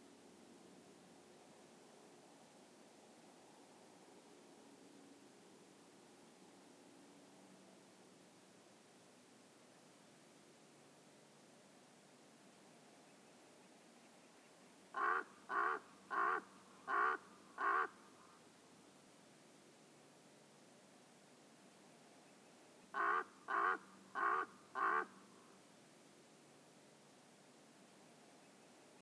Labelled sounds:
Brown-necked Raven (Corvus ruficollis)
- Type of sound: call